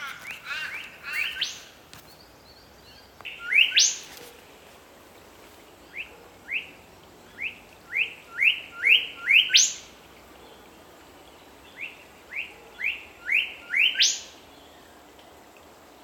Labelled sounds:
Western Whistler (Pachycephala fuliginosa)
- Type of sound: song